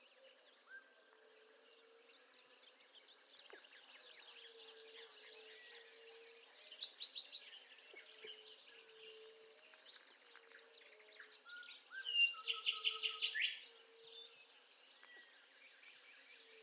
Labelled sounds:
Sinaloa Wren (Thryophilus sinaloa)
- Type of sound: song